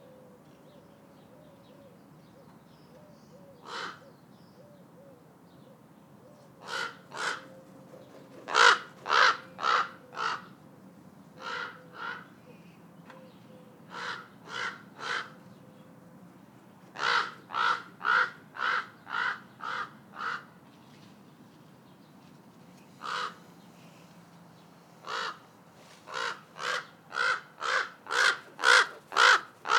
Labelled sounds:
Northern Raven (Corvus corax)
- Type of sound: calling to drive away a predator, wing beats
- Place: Rosamond, Kern County, California, United States
- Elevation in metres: 700
- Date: 2015-05-16 08:35